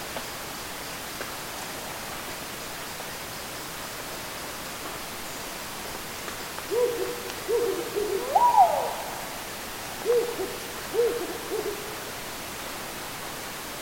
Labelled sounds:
African Wood Owl (Strix woodfordii)
- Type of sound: call